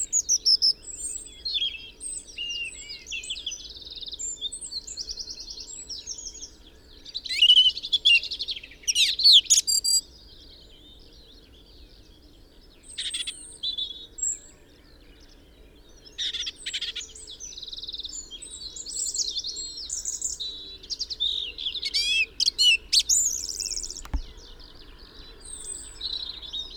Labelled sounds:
Song Thrush (Turdus philomelos)
- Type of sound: song